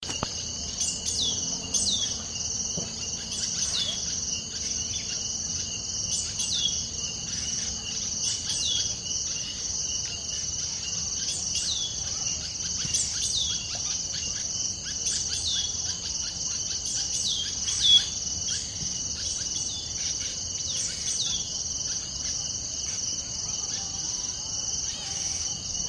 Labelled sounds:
Kurrichane Thrush (Turdus libonyana)
- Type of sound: alarm call, call
- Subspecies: tropicalis
- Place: Zambia Xanadu Farm, Lusaka, Zambia
- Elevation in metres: 1300
- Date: 2012-12-25 19:00